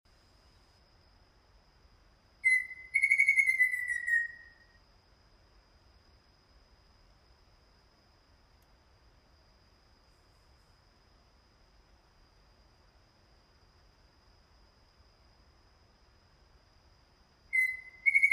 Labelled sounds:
Black-faced Antthrush (Formicarius analis)
- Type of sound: song
- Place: Reserva Natural La Isla Escondida, Colombia
- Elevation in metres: 850
- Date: 2017-06-17 07:30
- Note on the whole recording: Bosque tropical húmedo en sotobosque de heliconias y arbustos densos